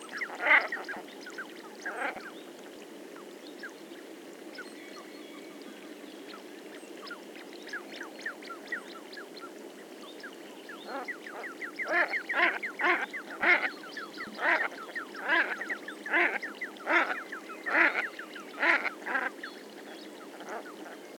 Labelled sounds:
Common Shelduck (Tadorna tadorna)
- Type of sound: call